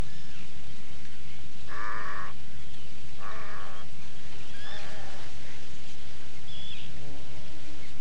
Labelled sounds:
Little Egret (Egretta garzetta)
- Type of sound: flight call
- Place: Carne, Wexford, County Wexford, Ireland
- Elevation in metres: 0
- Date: 2022-07-14 07:30